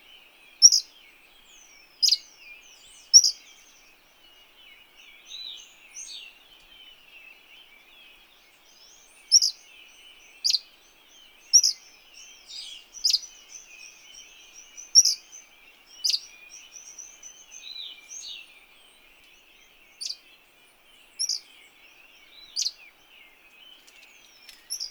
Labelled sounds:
Rufous-breasted Chat-Tyrant (Ochthoeca rufipectoralis)
- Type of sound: dawn song